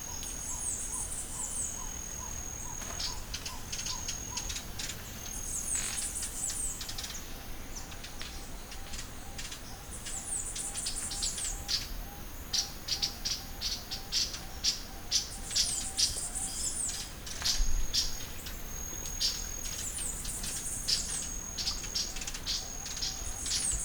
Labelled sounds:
Dusky-faced Tanager (Mitrospingus cassinii)
- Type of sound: call